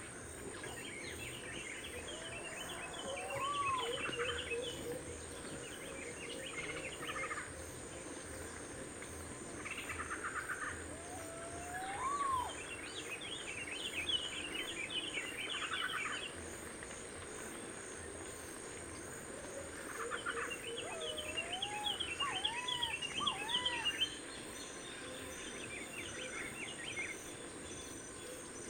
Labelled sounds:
White-crested Hornbill (Horizocerus albocristatus)
- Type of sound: song